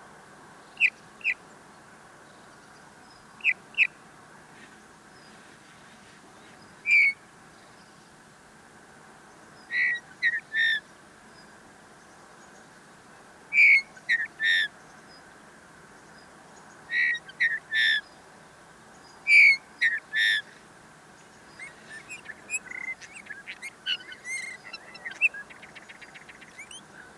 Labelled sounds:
Eurasian Bullfinch (Pyrrhula pyrrhula)
- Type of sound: song